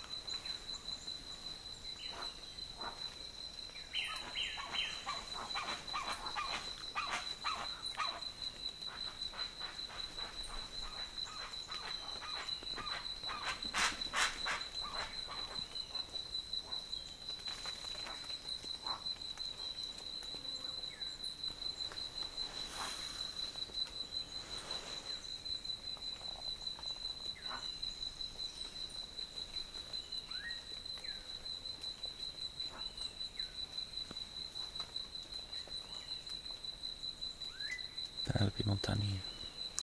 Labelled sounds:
Andean Guan (Penelope montagnii)
- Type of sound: song